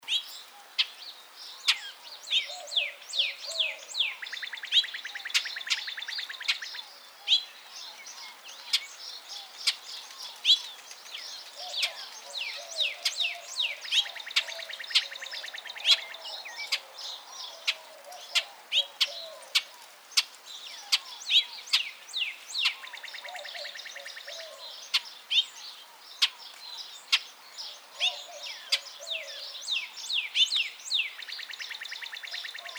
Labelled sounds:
Hooded Oriole (Icterus cucullatus)
- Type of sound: call
- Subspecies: nelsoni
- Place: Portal, Arizona, United States
- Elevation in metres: 1400
- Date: 2013-04-03 08:47